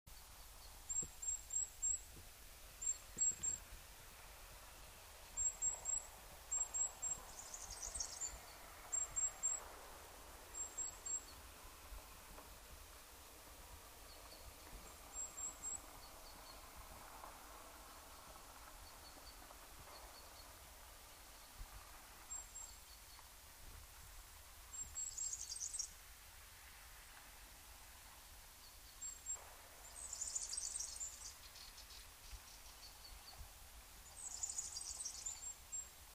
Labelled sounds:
Common Firecrest (Regulus ignicapilla)
- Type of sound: call
- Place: refugio de la serpiente, estepa, Sevilla, Andalucía, Spain
- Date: 2015-12-21
- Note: Bosque de repoblación de pino carrasco en sierra caliza con denso sotobosque de palmito